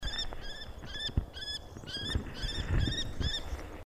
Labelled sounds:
Common Kestrel (Falco tinnunculus)
- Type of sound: call
- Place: Timoneda d'Alfés, Lleida, Catalonia, Spain
- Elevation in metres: 150
- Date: 2009-03-22 10:30
- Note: adult male in flight